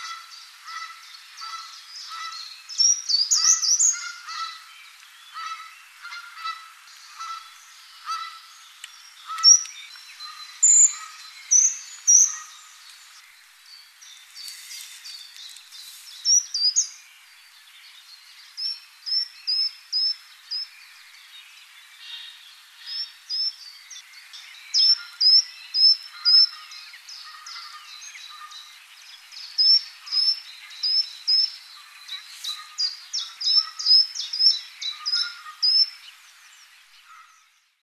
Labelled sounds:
Short-toed Treecreeper (Certhia brachydactyla)